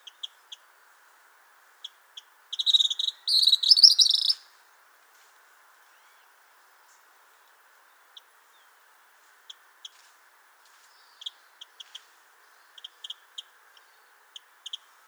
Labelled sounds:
Tropical Kingbird (Tyrannus melancholicus)